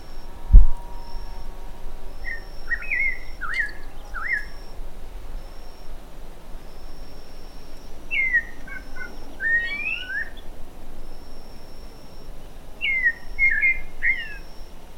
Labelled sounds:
Clay-colored Thrush (Turdus grayi)
- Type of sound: call, song, mewing
- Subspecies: grayi
- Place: Laguna de Montebello, La Trinitaria, Chiapas, Mexico
- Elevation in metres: 1600
- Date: 2007-06-15 10:30